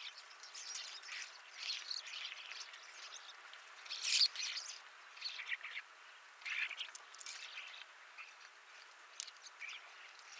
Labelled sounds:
Common Starling (Sturnus vulgaris)